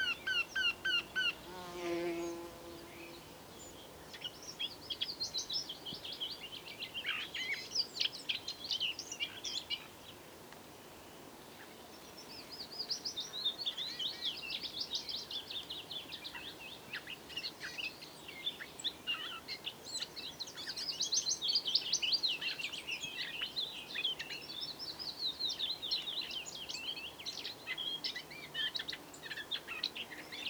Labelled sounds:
Eurasian Blackcap (Sylvia atricapilla)
- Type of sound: subsong